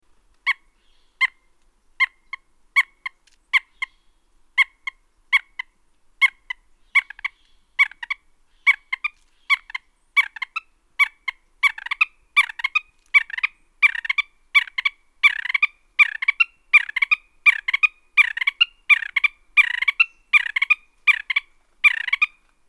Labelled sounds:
Junin Tapaculo (Scytalopus gettyae)
- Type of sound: call
- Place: Apalla-Andamarca Road, Junin, Peru
- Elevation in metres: 3200
- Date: 2011-09-30 12:00
- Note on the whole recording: Initially uploaded as "Satipo road form " of S.macropus. Response to playback; calls from one of a pair fairly high (~5m) in a tree over my head. An excerpt of the louder and more complex part of the call series